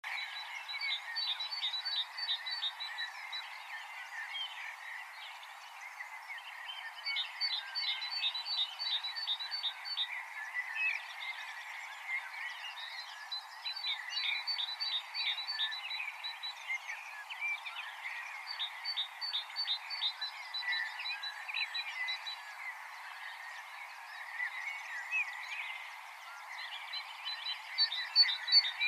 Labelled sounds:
Great Tit (Parus major)
- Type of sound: song
- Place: Augsburg, Siebentischwald, near Preßmarsches Gut, Germany
- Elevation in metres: 500
- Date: 2016-04-22 05:00
- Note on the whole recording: "earliest morning wake up of birds" -- in mixed forest - at a treelined lane by a large open area -sound was trapped - recorder was fastened there in a apple tree